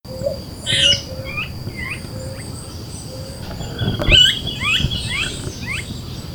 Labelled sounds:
Planalto Woodcreeper (Dendrocolaptes platyrostris)
- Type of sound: song
- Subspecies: intermedius
- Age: adult
- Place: Setor Samambaia, mata seca, perto da UFG-Agronomia, Goiânia-Goiás, Brazil
- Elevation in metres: 750
- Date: 2021-01-20 7:14